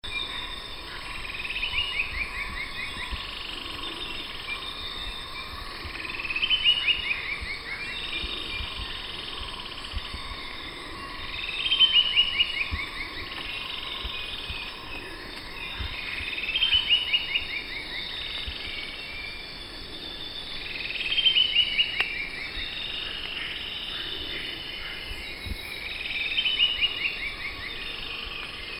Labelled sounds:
Black-tailed Leaftosser (Sclerurus caudacutus)
- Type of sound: song
- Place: Machadinho d'Oeste, Rondônia, Brazil
- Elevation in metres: 90
- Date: 2014-02-09 07:00